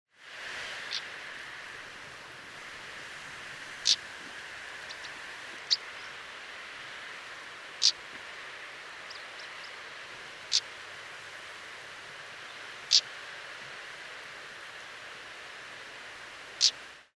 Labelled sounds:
African Stonechat (Saxicola torquatus)
- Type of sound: call
- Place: Chelmsford Nature Reserve, Kwazulu-Natal, South Africa
- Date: 2014-10-26 08:00